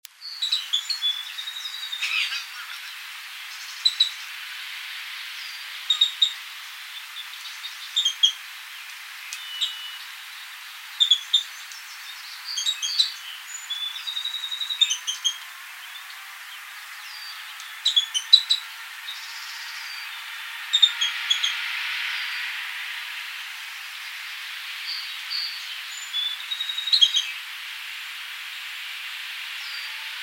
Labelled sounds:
Virginia Rail (Rallus limicola)
- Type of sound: call
- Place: Vanport Wetlands, North Porthland, Multnomah County, Oregon, United States
- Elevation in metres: 0
- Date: 2019-06-02 09:37